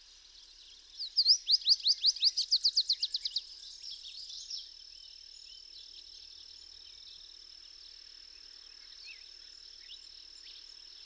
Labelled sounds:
Cinnamon-rumped Seedeater (Sporophila torqueola)
- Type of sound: song
- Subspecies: torqueola
- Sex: male
- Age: adult
- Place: Erongarícuaro, Michoacán, Mexico
- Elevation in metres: 2000
- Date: 2020-07-11 08:30